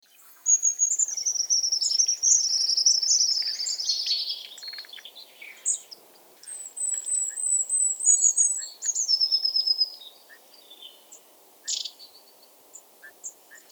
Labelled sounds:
Long-tailed Tit (Aegithalos caudatus)
- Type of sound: song
- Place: Høsbjør, Ringsaker, County of Hedmark, Norway
- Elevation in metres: 150
- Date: 2017-04-03 14:00